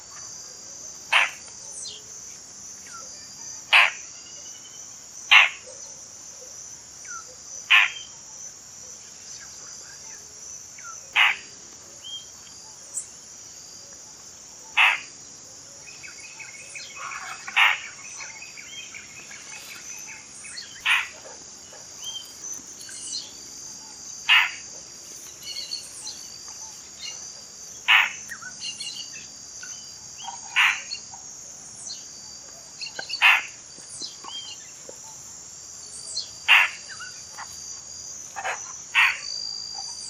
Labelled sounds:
Henna-capped Foliage-gleaner (Clibanornis rectirostris)
- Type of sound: alarm call
- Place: Setor Samambaia, mata seca, perto da UFG-Agronomia, Goiânia-Goiás, Brazil
- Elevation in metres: 750
- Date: 2019-04-04 7:58